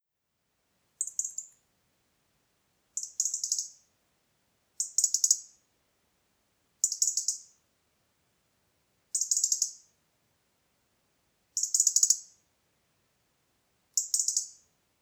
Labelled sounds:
European Robin (Erithacus rubecula)
- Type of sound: call
- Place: Stor-Bränntjärnmyran, Vindeln Municipality, Västerbottens län, Sweden
- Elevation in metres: 220
- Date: 2021-09-17 19:30